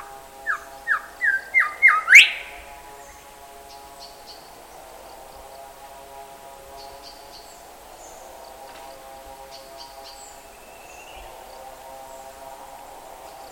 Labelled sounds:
Black-chinned Whistler (Pachycephala mentalis)